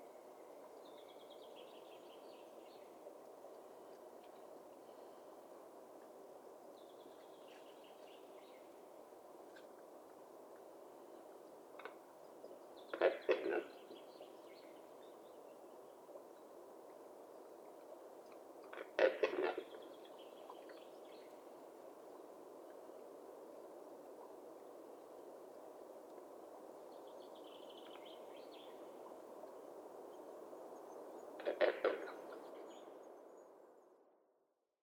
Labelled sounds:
Western Capercaillie (Tetrao urogallus)